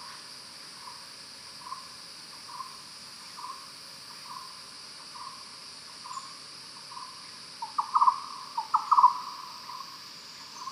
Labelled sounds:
Black-browed Barbet (Psilopogon oorti)
- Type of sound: song